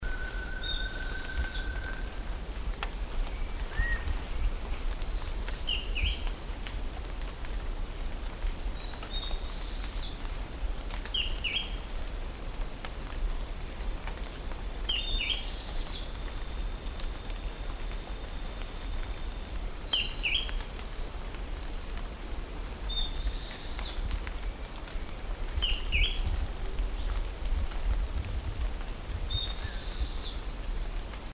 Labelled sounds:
Ochre-rumped Antbird (Drymophila ochropyga)
- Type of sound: Song
- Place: Parque Nacional Itatiaia (Hotel Simon), Rio de Janeiro, Brazil
- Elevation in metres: 1080
- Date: 2004-02-23